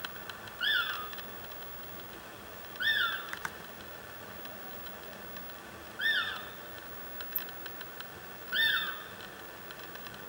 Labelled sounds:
Little Owl (Athene noctua)
- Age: juvenile
- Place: Matera, Province of Matera, Basilicata, Italy
- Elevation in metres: 400
- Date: 2013-07-21 23:30
- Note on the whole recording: It could be a (juvenile?) Otus scops. In the backgarden and surrounding areas there are many of them and usually their typical song/duets can be heard. I'm listening to this sound since the 10th of July. The backgarden is made of Conifers. The recording was made with a Reflex Canon 500D